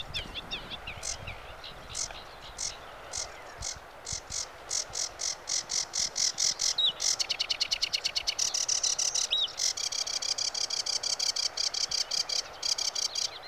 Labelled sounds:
Sedge Warbler (Acrocephalus schoenobaenus)
- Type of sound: song
- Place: Gedser, Kroghage, Denmark
- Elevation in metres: 2
- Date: 2010-06-05 05:26